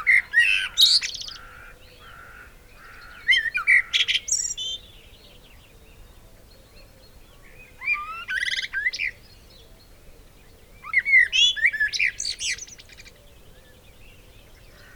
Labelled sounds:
Common Blackbird (Turdus merula)